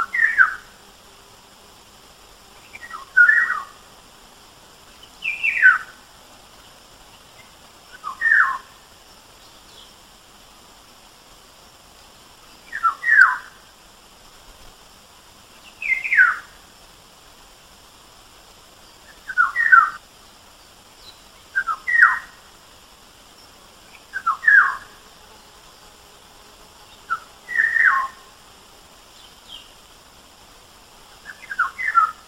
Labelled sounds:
Eurasian Golden Oriole (Oriolus oriolus)
- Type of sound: song